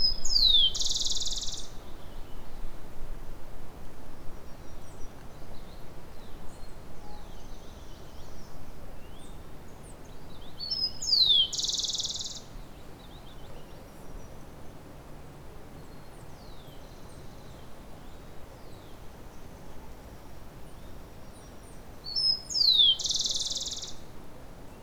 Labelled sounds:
Rufous-collared Sparrow (Zonotrichia capensis)
- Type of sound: song